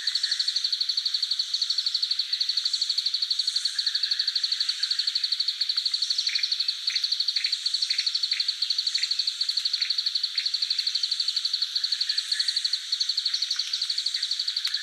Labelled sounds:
Tanzanian Illadopsis (Illadopsis distans)